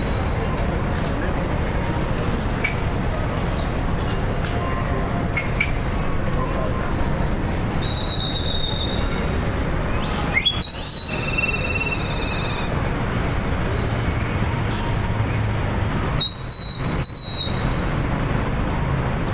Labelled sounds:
Great-tailed Grackle (Quiscalus mexicanus)
- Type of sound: call